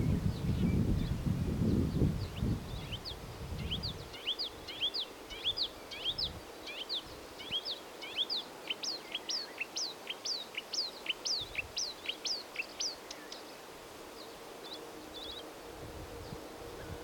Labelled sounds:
Marsh Warbler (Acrocephalus palustris)
- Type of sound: song